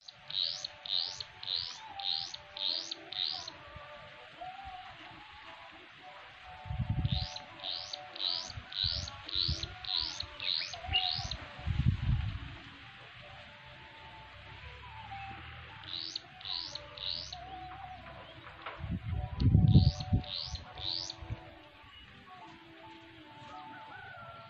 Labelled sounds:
Tawny-flanked Prinia (Prinia subflava)
- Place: Mandegee farm, oloitoktok, Kenya
- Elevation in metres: 1500
- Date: 2020-02-01 8:36